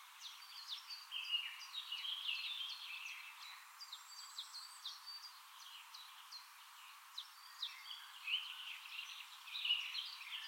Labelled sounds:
Eurasian Blackcap (Sylvia atricapilla)
- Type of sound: song